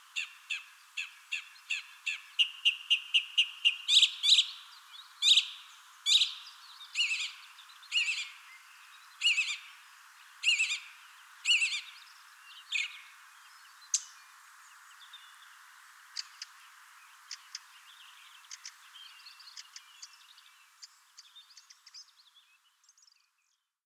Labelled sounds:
Song Thrush (Turdus philomelos)
- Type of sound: song